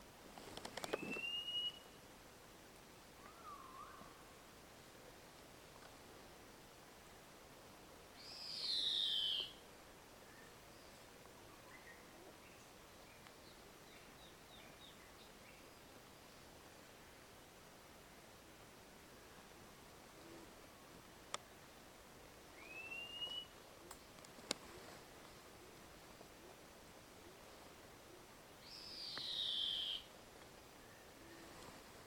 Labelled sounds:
Northern Scrub Robin (Drymodes superciliaris)
- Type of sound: call
- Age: adult
- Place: Greenhoose forest Lockhart, Cook Shire, Queensland, Australia
- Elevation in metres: 40
- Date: 2022-11-23 17:00
- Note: Call and response by two birds